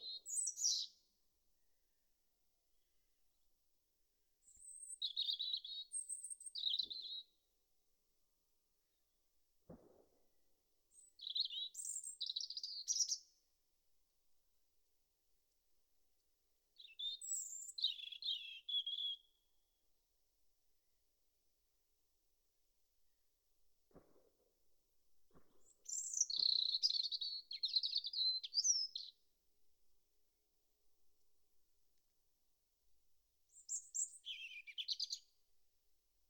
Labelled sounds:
European Robin (Erithacus rubecula)
- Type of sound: song